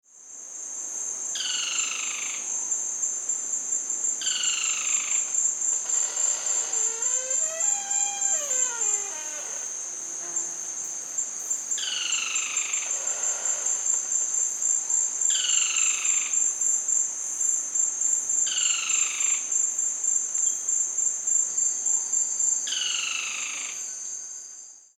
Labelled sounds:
Olive-backed Foliage-gleaner (Automolus infuscatus)
- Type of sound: song
- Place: Régina, Montagne tortue, French Guiana
- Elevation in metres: 50
- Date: 2010-09-07